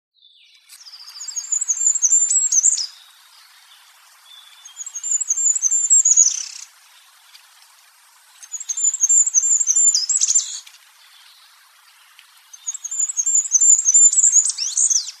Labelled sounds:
Goldcrest (Regulus regulus)
- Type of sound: call, song
- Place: Moerbeke-Waas, East Flanders, Flemish Region, Belgium
- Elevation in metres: 10
- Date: 2010-04-09 16:00
- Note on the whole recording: Locatie: Heidebos Wachtebeke / Moerbeke, gemengd loofbos / pinusbos